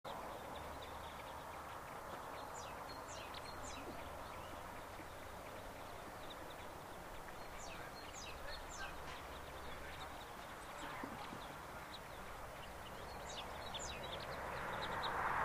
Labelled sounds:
Great Tit (Parus major)
- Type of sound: alarm call, call
- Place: refugio de la serpiente, estepa, Sevilla, Andalucía, Spain
- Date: 2015-01-10